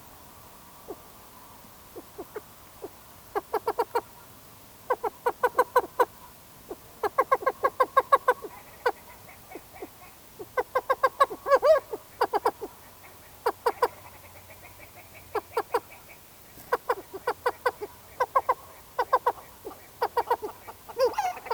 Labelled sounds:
Willow Ptarmigan (Lagopus lagopus)
- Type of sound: call